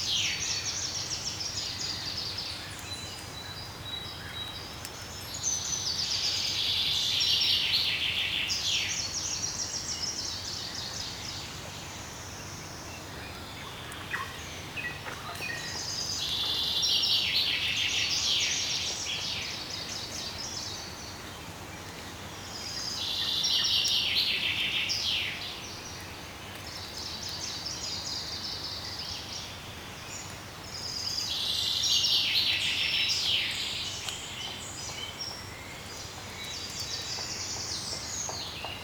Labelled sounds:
Collared Flycatcher (Ficedula albicollis)
- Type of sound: song